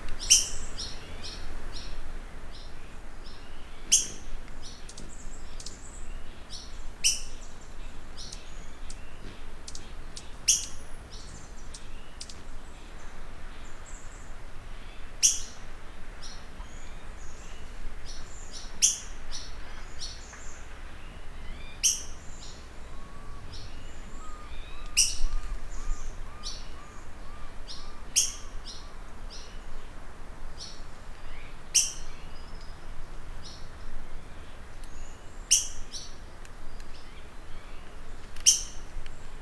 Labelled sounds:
Black-headed Grosbeak (Pheucticus melanocephalus)
- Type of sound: call